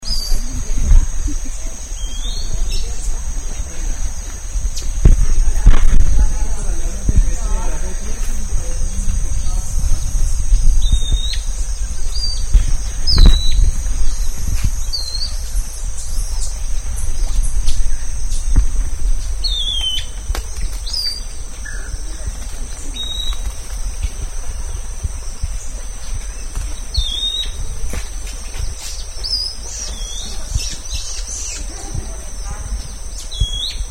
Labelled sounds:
Rusty-margined Flycatcher (Myiozetetes cayanensis)
- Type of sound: song
- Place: La Vega, inmediaciones Laguna del Tabacal, Colombia
- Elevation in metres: 1500
- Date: 2009-07-18 08:00